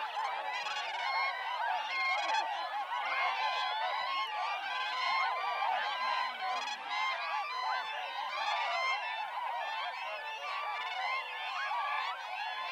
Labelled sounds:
Siberian Crane (Leucogeranus leucogeranus)
- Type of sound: call